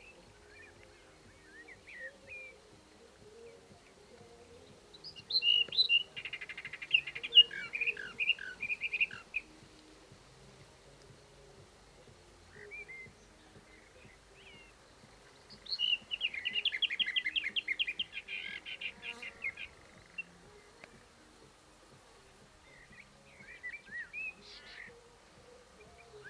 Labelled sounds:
Eastern Orphean Warbler (Curruca crassirostris)
- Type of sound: song